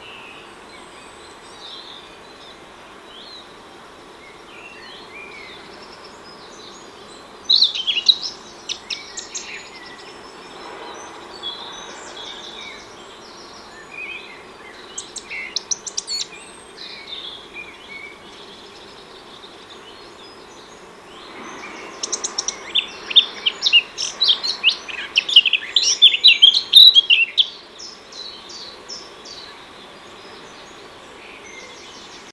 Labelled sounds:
Eurasian Blackcap (Sylvia atricapilla)
- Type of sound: song